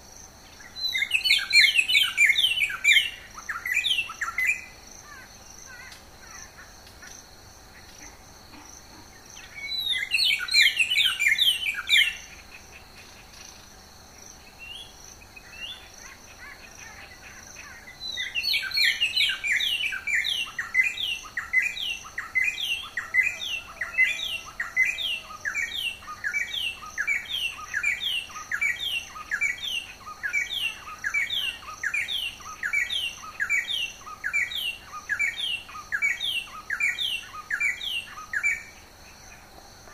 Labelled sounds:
White-browed Robin-Chat (Cossypha heuglini)
- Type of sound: song